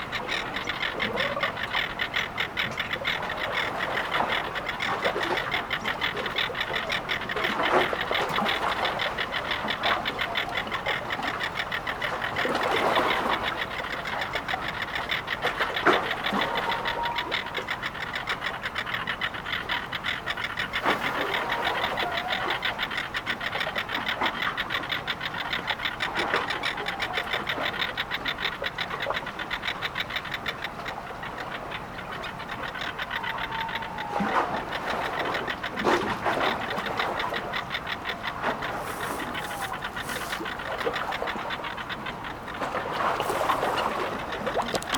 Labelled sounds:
Antarctic Tern (Sterna vittata)
- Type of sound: call